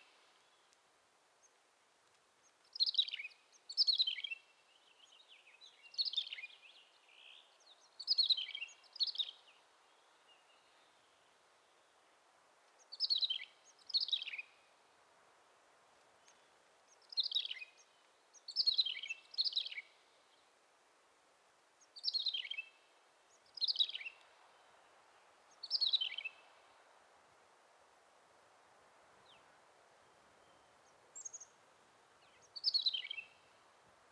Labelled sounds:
Mountain Chickadee (Poecile gambeli)
- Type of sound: call